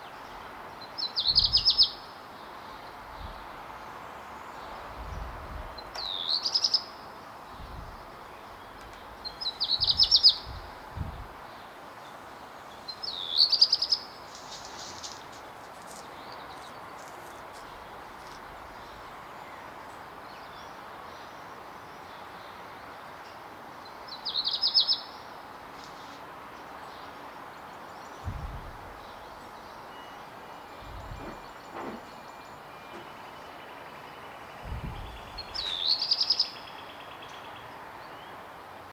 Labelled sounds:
Black Redstart (Phoenicurus ochruros)
- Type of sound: song